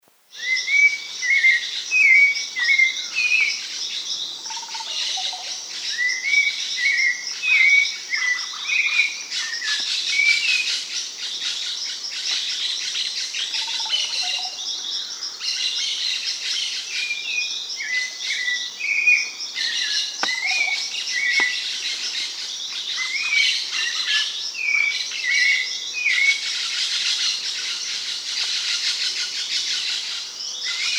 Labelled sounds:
Hauxwell's Thrush (Turdus hauxwelli)
- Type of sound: song
- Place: Reserva Extrativista Alto Juruá. Foz do Tejo, Brazil
- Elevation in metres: 220
- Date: 1999-09-28 07:44